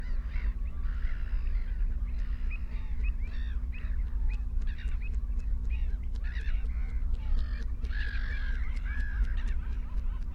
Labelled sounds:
Black-headed Gull (Chroicocephalus ridibundus)
- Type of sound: call, flight call
- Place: Suffolk Coastal District (near Gedgrave), Suffolk, England, United Kingdom
- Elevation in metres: 0
- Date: 2004-04-16 05:42